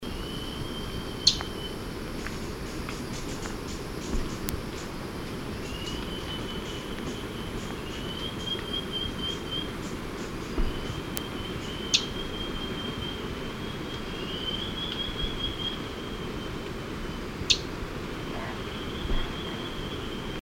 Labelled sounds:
Canada Warbler (Cardellina canadensis)
- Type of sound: call
- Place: Napo: Cord. de los Guacamayos (1700-1800 m), Ecuador
- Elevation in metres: 1800
- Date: 1991-12-17